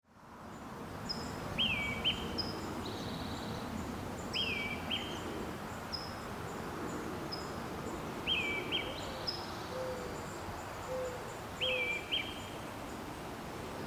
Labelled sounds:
Olive-sided Flycatcher (Contopus cooperi)
- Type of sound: call
- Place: Berkeley, Alameda County, California, United States
- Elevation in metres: 280
- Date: 2016-05-17 06:30
- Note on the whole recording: Peer-Pip call. Clear morning sky. Bird calling from high tree top. Within pine, oak, eucalyptus, scrub and creekside habitat. High filter pass at 1000Hz cutoff